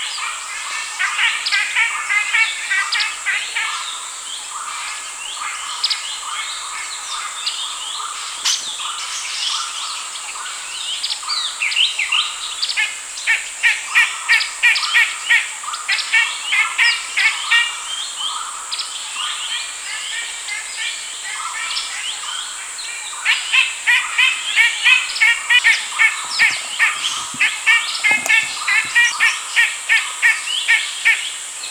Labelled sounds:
White-throated Bulbul (Alophoixus flaveolus)